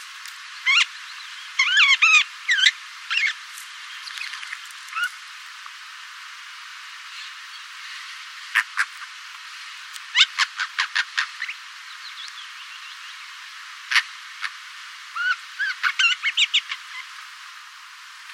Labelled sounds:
Siberian Jay (Perisoreus infaustus)
- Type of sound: song